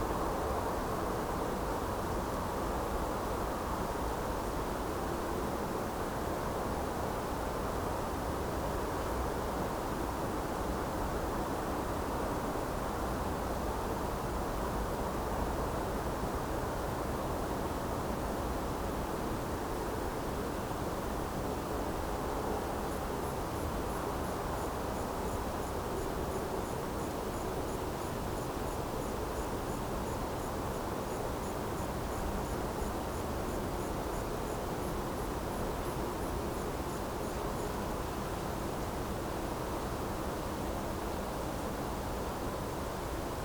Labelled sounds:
Eumodicogryllus bordigalensis
- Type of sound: calling song